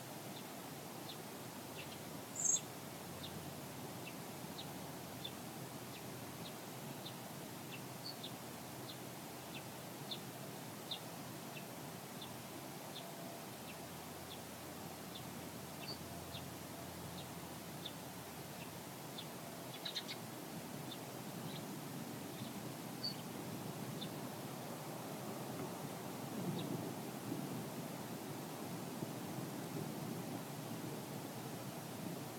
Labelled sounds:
Eurasian Tree Sparrow (Passer montanus)
- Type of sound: call